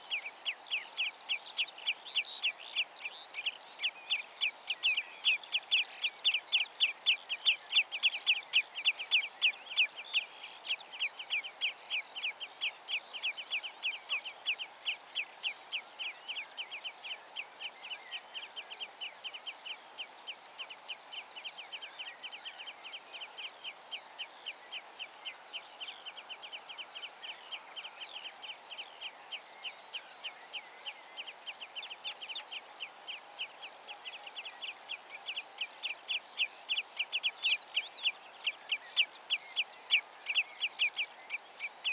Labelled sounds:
Common Redshank (Tringa totanus)
- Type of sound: alarm call